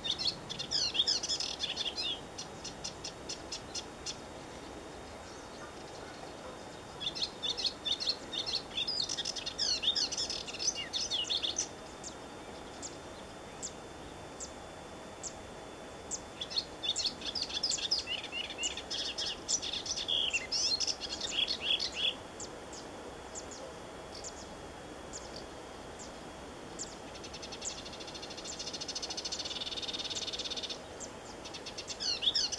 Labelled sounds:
Melodious Warbler (Hippolais polyglotta)
- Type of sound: song